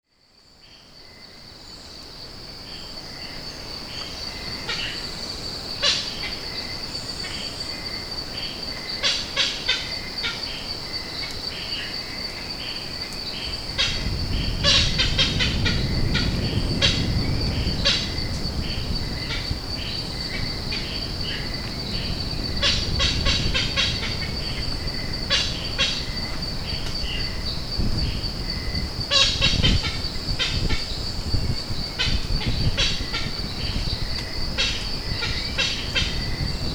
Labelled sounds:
Luzon Hornbill (Penelopides manillae)
- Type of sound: call
- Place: Hamut, Baliuag, Sierra Madre Mountains, Luzon, Philippines
- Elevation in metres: 1200